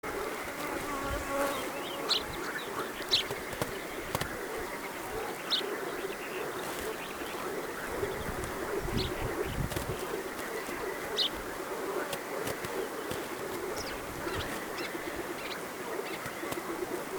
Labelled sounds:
House Sparrow (Passer domesticus)
- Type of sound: call
- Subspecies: bactrianus
- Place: Zhanakorgan District, Kyzylorda Province, Kazakhstan
- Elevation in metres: 360
- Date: 2014-05-03 09:30